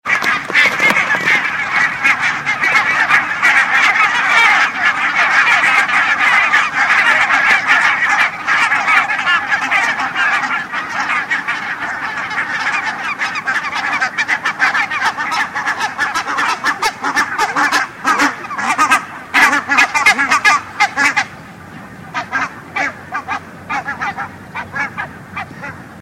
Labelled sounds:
Barnacle Goose (Branta leucopsis)
- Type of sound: call
- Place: island Schiermonnikoog, Netherlands
- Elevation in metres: 0
- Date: 2012-03-15